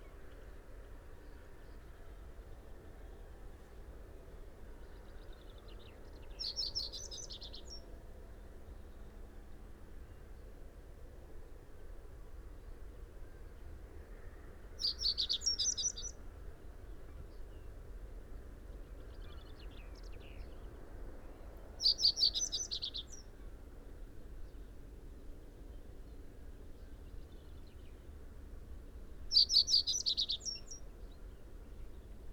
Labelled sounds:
Common Reed Bunting (Emberiza schoeniclus)
- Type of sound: song